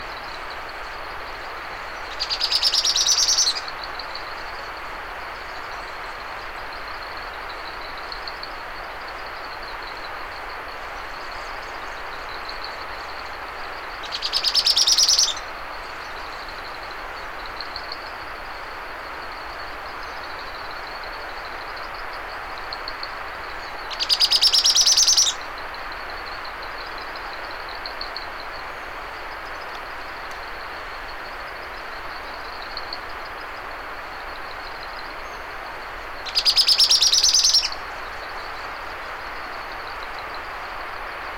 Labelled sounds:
Black-throated Thistletail (Asthenes harterti)
- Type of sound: song
- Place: Coroico road, La Paz, Bolivia
- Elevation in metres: 1500
- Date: 1994-12-28 09:00
- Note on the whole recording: ID certainty 100%. (Archiv. tape 25 side A track 9 seq. A)